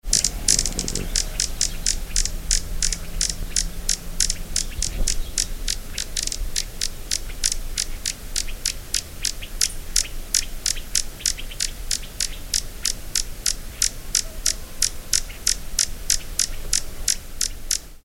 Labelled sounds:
White-bellied Hummingbird (Elliotomyia chionogaster)
- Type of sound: song
- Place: Acambuco, Tartagal, Salta, Argentina
- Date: 2005-06-07